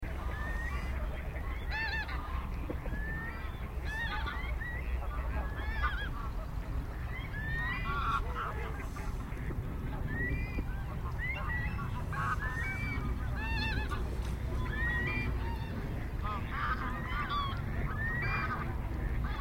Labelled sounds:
Eurasian Curlew (Numenius arquata)
- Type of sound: song
- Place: Birieux, Ain, Auvergne-Rhône-Alpes, France
- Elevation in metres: 280
- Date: 2019-12-28 08:00